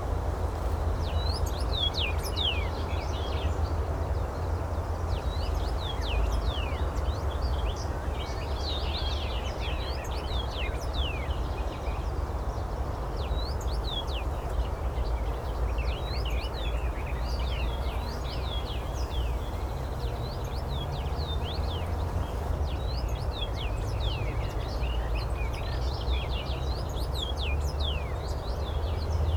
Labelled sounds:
Common Rosefinch (Carpodacus erythrinus)
- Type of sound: song